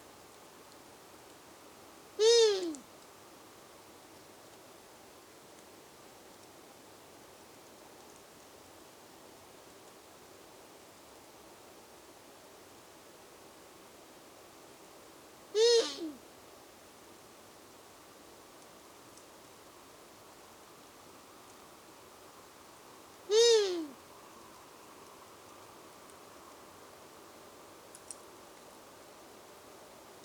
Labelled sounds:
Long-eared Owl (Asio otus)
- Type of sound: call